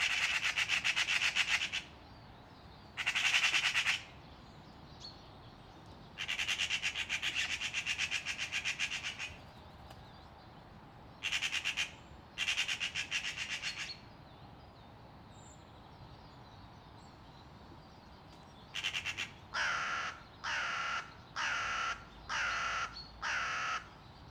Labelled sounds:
Eurasian Magpie (Pica pica)